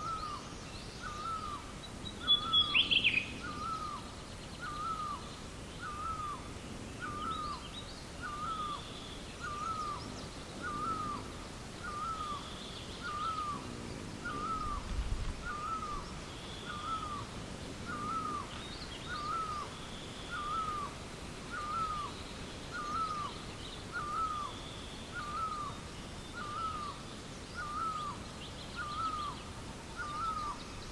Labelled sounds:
Great Barbet (Psilopogon virens)